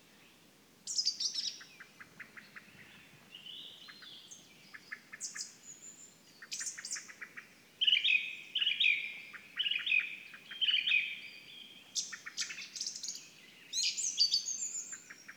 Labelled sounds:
Song Thrush (Turdus philomelos)
- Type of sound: song